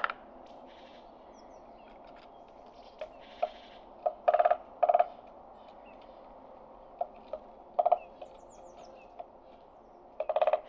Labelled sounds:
Lesser Spotted Woodpecker (Dryobates minor)